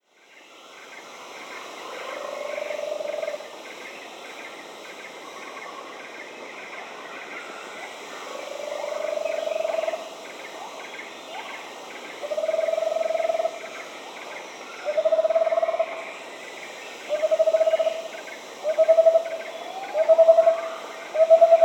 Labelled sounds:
Golden-whiskered Barbet (Psilopogon chrysopogon)
- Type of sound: call, song
- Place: Khlong Suan, Khlong Saeng Wildlife Sanctuary, Suratthani Province, Thailand
- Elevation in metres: 110
- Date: 2016-04-09 09:10
- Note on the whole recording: A few minutes were removed between call and song sequences